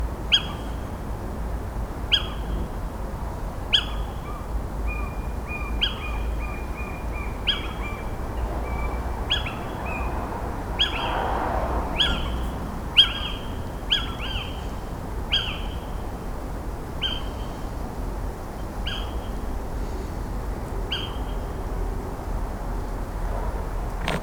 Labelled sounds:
Little Owl (Athene noctua)
- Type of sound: song
- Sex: female, male
- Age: adult
- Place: Mariekerke Bornemstraat (near Bornem), Antwerpen, Vlaams Gewest, Belgium
- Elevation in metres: 10
- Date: 2023-01-31 18:15
- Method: in the hand